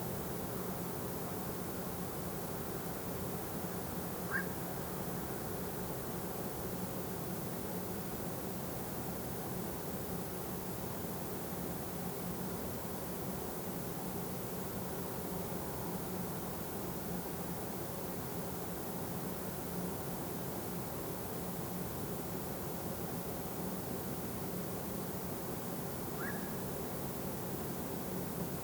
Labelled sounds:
Black-crowned Night Heron (Nycticorax nycticorax)
- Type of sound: nocturnal flight call